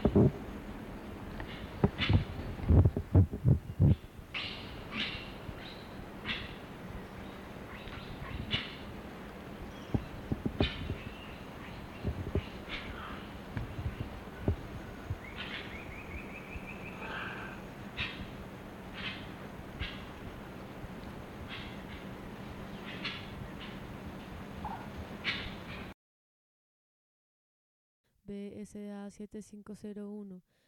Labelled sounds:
Grey-winged Trumpeter (Psophia crepitans)